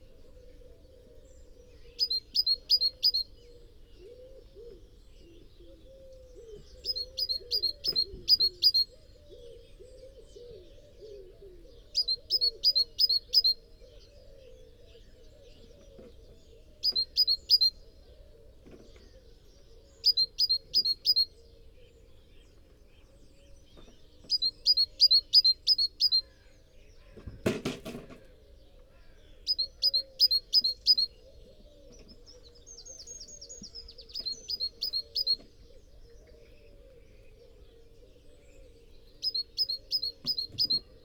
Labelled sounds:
Great Tit (Parus major)
- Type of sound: call